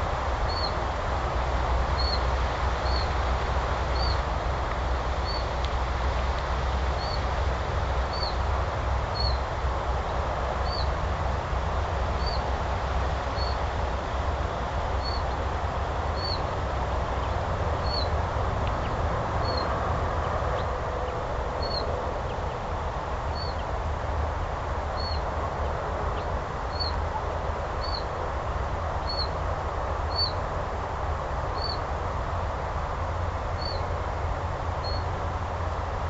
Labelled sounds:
Common Chiffchaff (Phylloscopus collybita)
- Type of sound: call